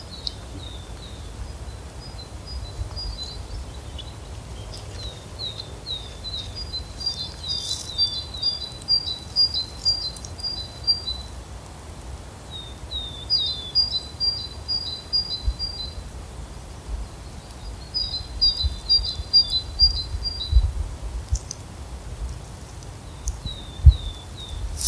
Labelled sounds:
Willow Tit (Poecile montanus)
- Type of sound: song
- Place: Mölndal, Mölndal Municipality, Västra Götalands län, Sweden
- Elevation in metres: 100
- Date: 2018-05-05 11:00